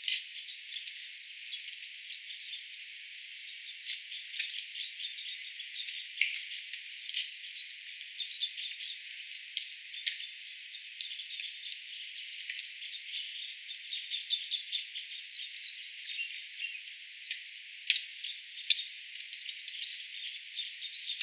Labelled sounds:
Red Crossbill (Loxia curvirostra)
- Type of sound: song